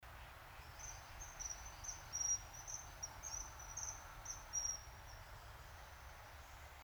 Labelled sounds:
Common Kingfisher (Alcedo atthis)
- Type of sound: call, flight call
- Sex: female, male
- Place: Córdoba, Córdoba, Andalucía, Spain
- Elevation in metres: 90
- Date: 2018-01-01